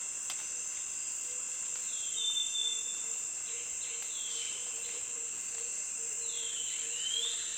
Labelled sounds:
White-tailed Ant Thrush (Neocossyphus poensis)
- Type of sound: song
- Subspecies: poensis
- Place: Ankasa, Ghana
- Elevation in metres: 20
- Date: 2021-11-08 10:00